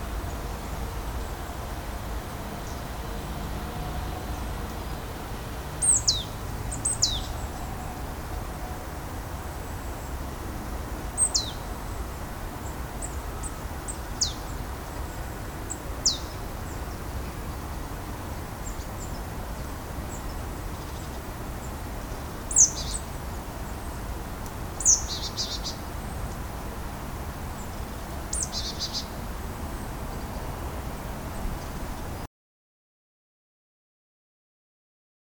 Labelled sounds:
Marsh Tit (Poecile palustris)
- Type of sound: call